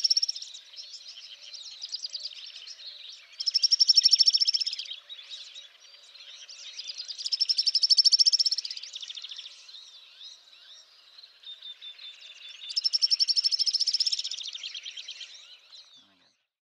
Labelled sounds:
Stripe-crowned Spinetail (Cranioleuca pyrrhophia)
- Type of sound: song